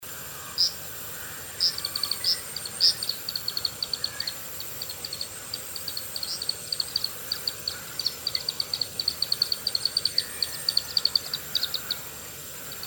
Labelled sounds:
Plain Prinia (Prinia inornata)
- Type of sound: call, song
- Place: Nagoa-verna, South Goa, Goa, India
- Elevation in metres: 10
- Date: 2014-09-07 09:30